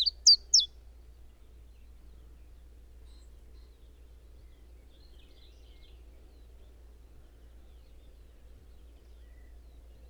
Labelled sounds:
Common Chiffchaff (Phylloscopus collybita)
- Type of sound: song